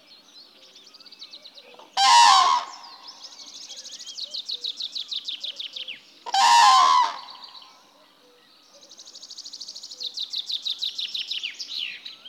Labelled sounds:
Common Crane (Grus grus)